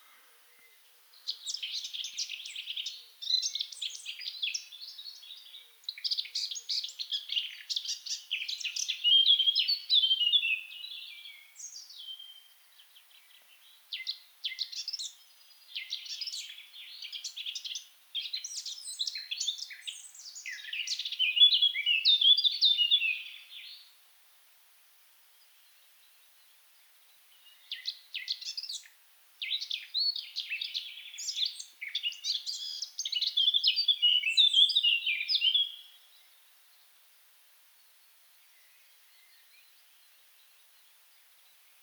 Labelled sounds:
Eurasian Blackcap (Sylvia atricapilla)
- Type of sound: Plastic Song, song, subsong
- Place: Vierhouterbosch, Netherlands
- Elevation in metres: 60
- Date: 2020-05-12 07:25